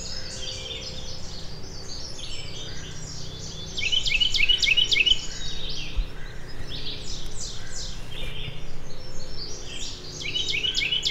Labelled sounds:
Carolina Wren (Thryothorus ludovicianus)
- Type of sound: song